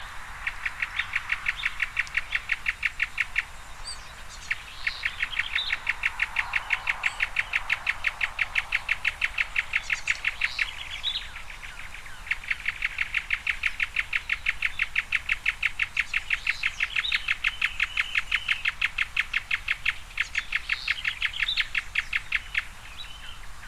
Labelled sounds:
Serra Antwren (Formicivora serrana)
- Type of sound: song
- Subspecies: littoralis
- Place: Arraial do Cabo, Rio de Janeiro, Brazil
- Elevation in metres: 0
- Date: 2004-07-27 08:00
- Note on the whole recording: ID certainty 100%. (Archiv. tape 324 side B track 34 seq. A)